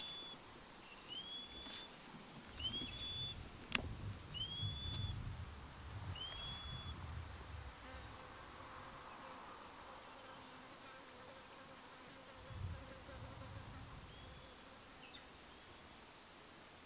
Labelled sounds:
Beautiful Firetail (Stagonopleura bella)
- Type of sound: call, song
- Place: Strahan, West Coast Council, Tasmania, Australia
- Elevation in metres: 320
- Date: 2024-01-06 16:30
- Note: A bird calling from heathland between the highway and a small dam